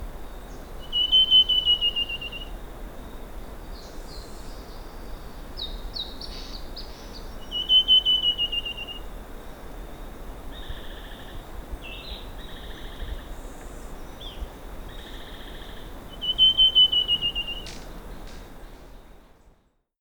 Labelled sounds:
Slaty-crowned Antpitta (Grallaricula nana)
- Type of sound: song
- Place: El Silencio-El Rancho, Cañón del Combeima, Ibagué, Tolima, Colombia
- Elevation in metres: 3000
- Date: 2020-08-16 09:00
- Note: same as XC583118